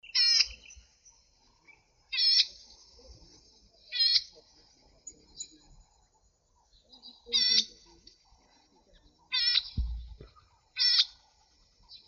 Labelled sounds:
Grey-backed Camaroptera (Camaroptera brevicaudata)
- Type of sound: alarm call
- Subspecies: brevicaudata
- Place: South Luangwa National Park Home, Zambia
- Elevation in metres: 510
- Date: 2005-12-05 06:00